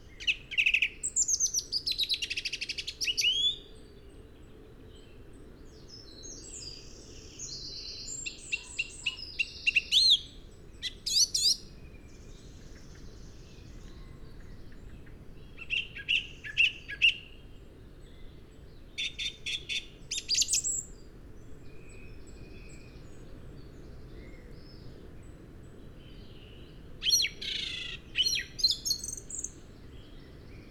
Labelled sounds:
Song Thrush (Turdus philomelos)
- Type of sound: song